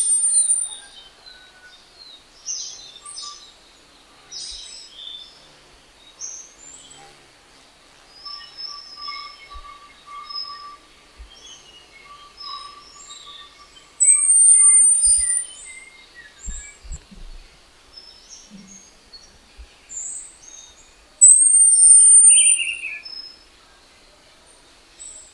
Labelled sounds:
Timor Stubtail (Urosphena subulata)
- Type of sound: song